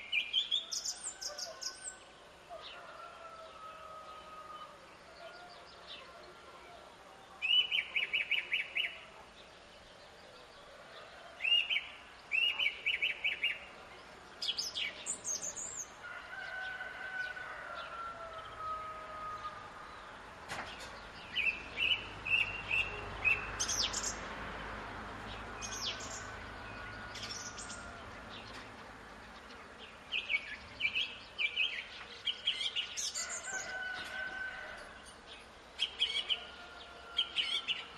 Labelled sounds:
Song Thrush (Turdus philomelos)
- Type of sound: song